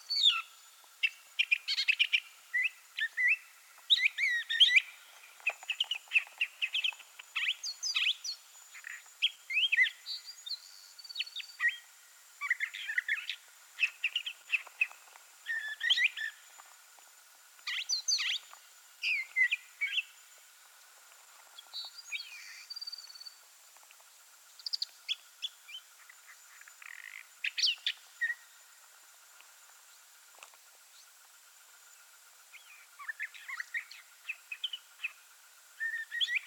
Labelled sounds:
Crissal Thrasher (Toxostoma crissale)
- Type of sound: song